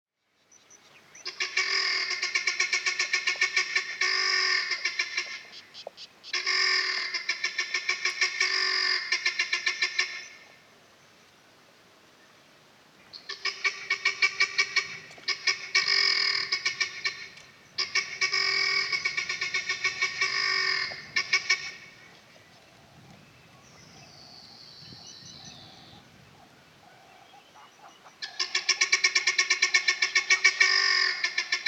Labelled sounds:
Helmeted Guineafowl (Numida meleagris)
- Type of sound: alarm call
- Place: Northern Tuli Game Reserve, Botswana
- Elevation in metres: 550
- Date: 2023-09-07 18:00